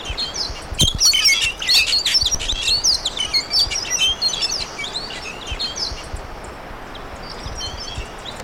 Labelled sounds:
Golden-tufted Mountain Grackle (Macroagelaius imthurni)
- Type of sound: song
- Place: Soldier's Monument area, Bolivar, Venezuela
- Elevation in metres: 1200
- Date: 1994-10-20 08:00
- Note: ID certainty 100%. (Archiv. tape 13 side A track 20 seq. A)